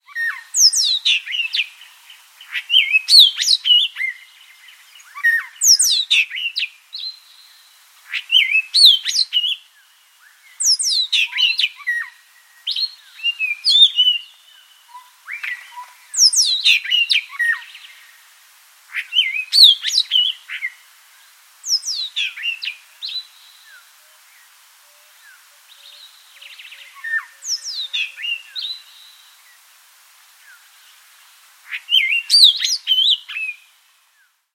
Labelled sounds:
Cape Rock Thrush (Monticola rupestris)
- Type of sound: duet, mimicry/imitation, song
- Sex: female, male
- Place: Kowie River valley, Bathurst District, Eastern Cape, South Africa
- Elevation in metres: 110
- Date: 2020-08-08 08:41
- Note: Male and female calling from a prominent perch in a riverine gorge. Includes mimicry of Black-headed Oriole